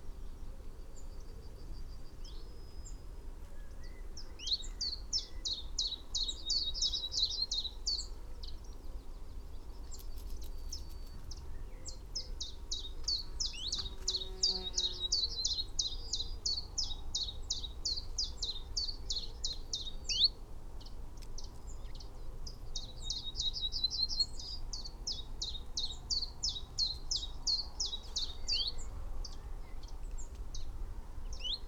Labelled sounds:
Common Chiffchaff (Phylloscopus collybita)